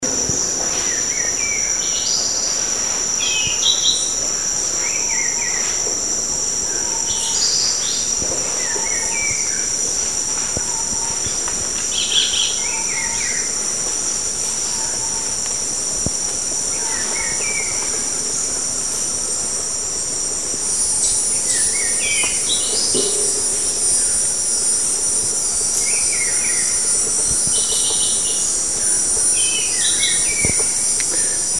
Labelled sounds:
Orange-bellied Euphonia (Euphonia xanthogaster)
- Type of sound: call
- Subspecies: chocoensis
- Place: Esmeraldas: Reserva Canandé 560 m, Ecuador
- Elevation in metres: 560
- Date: 2021-11-18 14:16